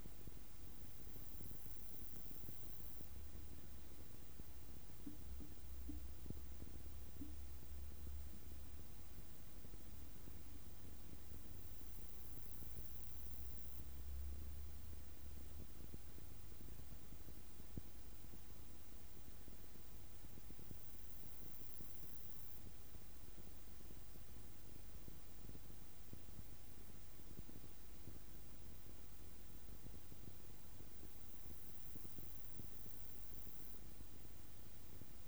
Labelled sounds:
Whitish Meadow Katydid (Conocephalus albescens)
- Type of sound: calling song
- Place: New South Wales, Sydney, Australia
- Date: 1983-01-17